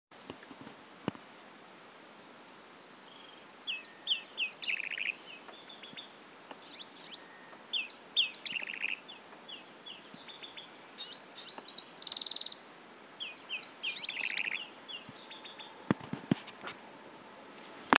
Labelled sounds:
Rattling Cisticola (Cisticola chiniana)
- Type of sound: song
- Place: Lubombo Region, Swaziland
- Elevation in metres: 300
- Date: 2018-09-16 11:21